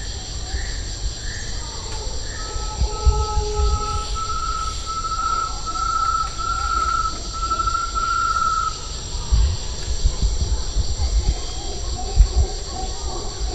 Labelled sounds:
Great Tinamou (Tinamus major)
- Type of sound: song